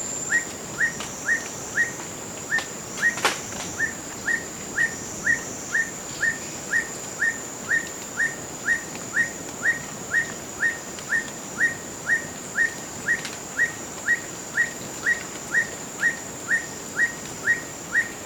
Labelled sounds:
Black Bushbird (Neoctantes niger)
- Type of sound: song